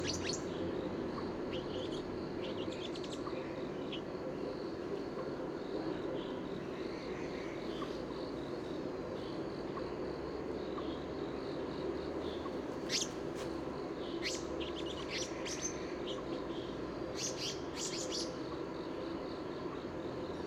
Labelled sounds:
Black-naped Monarch (Hypothymis azurea)
- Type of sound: call
- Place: Botany Garden of Endemic Species Research Institude, Jiji Township, Nantou County, Taiwan Province, Taiwan
- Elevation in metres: 260
- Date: 2018-03-16 07:31
- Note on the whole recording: Telinga Stereo MK2 with Tascam DR-100MKIII ~10m far from microphone